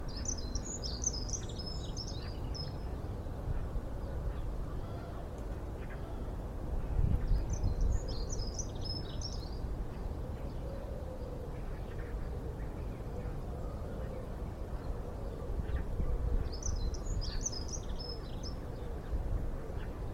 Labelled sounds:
Dunnock (Prunella modularis)
- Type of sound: song
- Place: Brederolaan, Eindhoven, Noord-Brabant, Netherlands
- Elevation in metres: 20
- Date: 2023-01-28 07:31